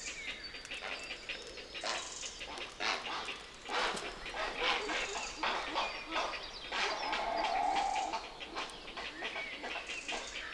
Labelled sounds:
Grey Heron (Ardea cinerea)